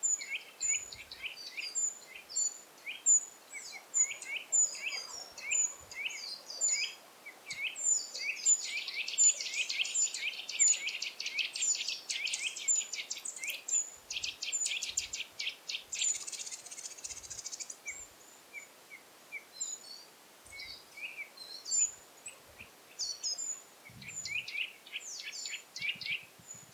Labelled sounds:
Eurasian Nuthatch (Sitta europaea)